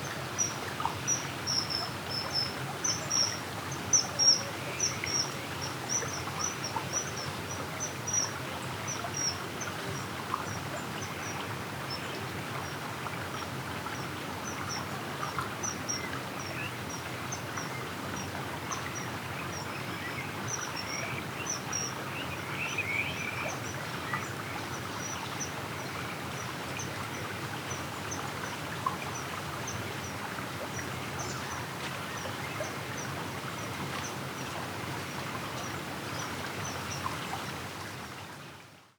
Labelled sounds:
Common Kingfisher (Alcedo atthis)